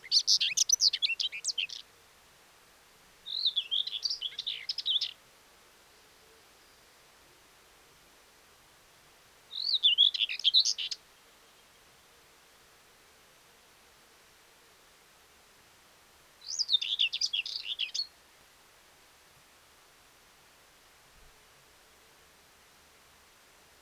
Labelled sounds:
Common Whitethroat (Curruca communis)
- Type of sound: song